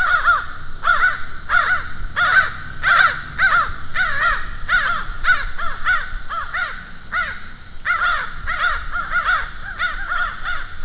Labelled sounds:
American Crow (Corvus brachyrhynchos)
- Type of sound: call